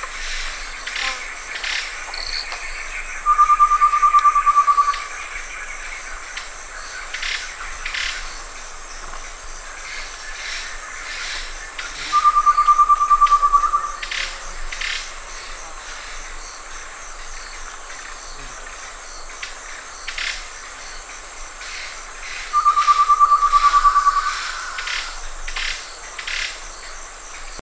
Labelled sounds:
Amazonian Pygmy Owl (Glaucidium hardyi)
- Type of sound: canto